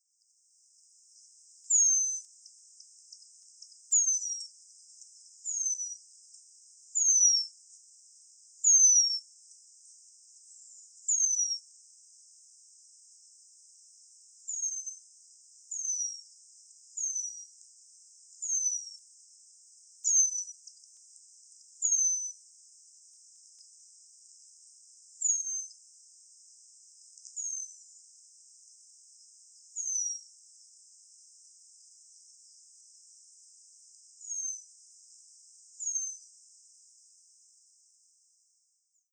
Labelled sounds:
Eurasian Penduline Tit (Remiz pendulinus)
- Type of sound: call
- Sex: male
- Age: adult
- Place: Blokker, Hoorn, Noord-Holland, Netherlands
- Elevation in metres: 0
- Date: 2020-03-25 12:00
- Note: shortened breaks between the calls